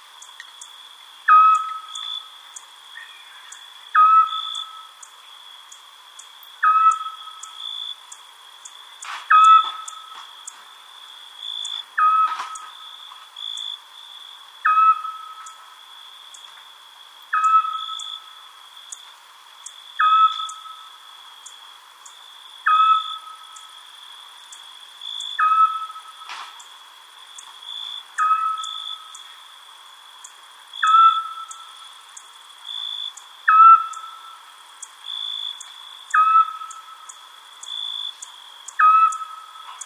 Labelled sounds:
Eurasian Scops Owl (Otus scops)
- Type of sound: song